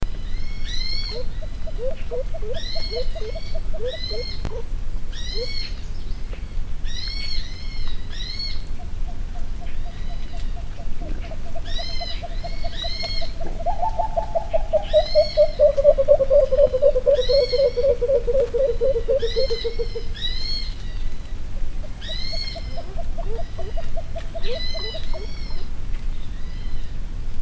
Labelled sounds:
Malagasy Coucal (Centropus toulou)
- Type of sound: call, song
- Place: Amoronjia-Orangéa, Diana, Antsiranana Province, Madagascar
- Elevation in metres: 80
- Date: 2021-02-27 16:42
- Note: Unusual call, plus typical song